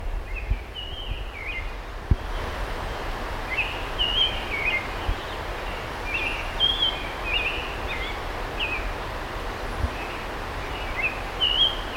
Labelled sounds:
Baltimore Oriole (Icterus galbula)
- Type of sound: song
- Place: Forks Township (near Forksville), Sullivan County, Pennsylvania, United States
- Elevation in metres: 340
- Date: 2020-07-15 09:00
- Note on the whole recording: Hardwood forest